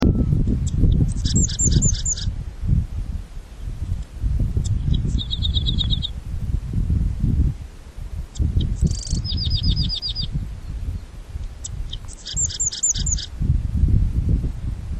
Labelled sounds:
Grass Wren (Cistothorus platensis)
- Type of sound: song
- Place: Saco do Cocuruto, São José do Norte, Rio Grande do Sul, Brazil
- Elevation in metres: 1
- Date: 2011-11-15 13:30
- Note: After playback; in saltmarsh